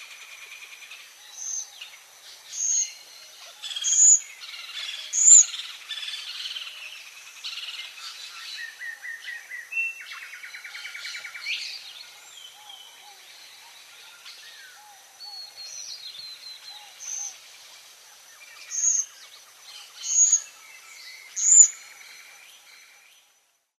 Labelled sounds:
Yellow-olive Flatbill (Tolmomyias sulphurescens)
- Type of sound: song